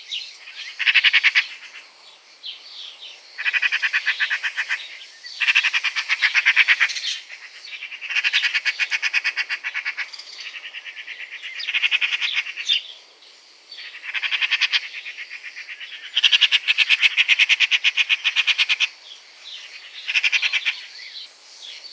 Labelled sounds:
Eurasian Magpie (Pica pica)
- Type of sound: alarm call, call
- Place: Guzargues, Hérault, Occitanie, France
- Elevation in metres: 140
- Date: 2017-06-27 20:00